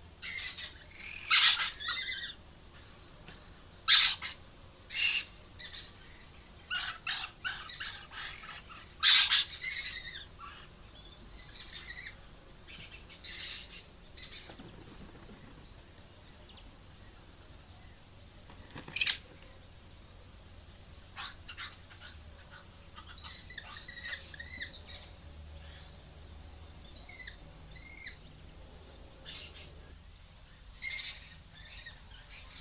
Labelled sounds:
Lesser Kestrel (Falco naumanni)